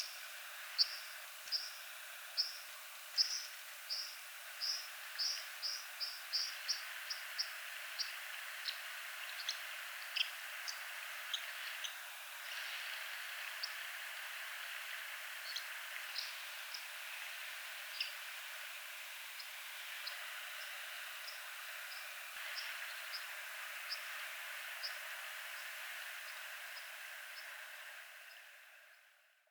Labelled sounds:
White-throated Dipper (Cinclus cinclus)